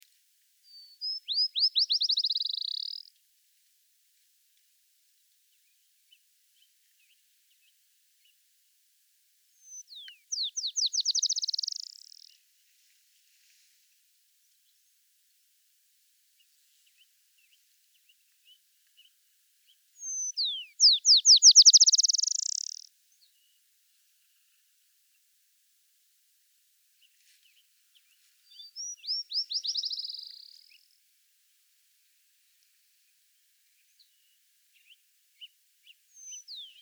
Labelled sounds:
Black-chinned Sparrow (Spizella atrogularis)
- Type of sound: song
- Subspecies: evura
- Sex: male
- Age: adult
- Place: Lower Eagle Creek, Greenlee County, Arizona, United States
- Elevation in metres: 1400
- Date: 2020-05-29 08:10
- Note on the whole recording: 3 m up on top of yucca stalk; foraging at times, including singing while foraging in a catclaw acacia; periodic wind and bad noise from the mine; intervals shortened to remove partial annotations at 1:47 (11 seconds), 2:31 (12 seconds), and 3:32 (52 seconds)